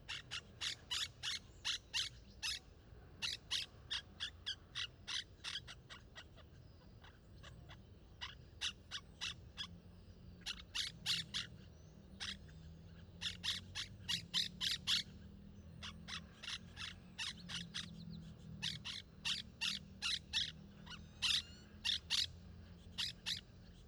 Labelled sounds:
Monk Parakeet (Myiopsitta monachus)
- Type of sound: call